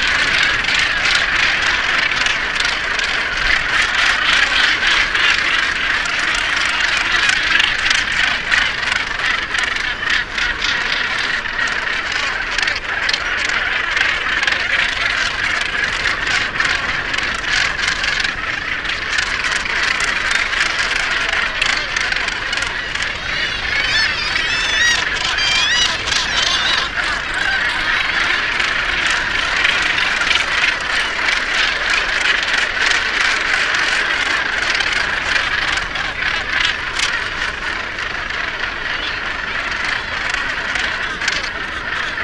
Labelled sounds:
Northern Gannet (Morus bassanus)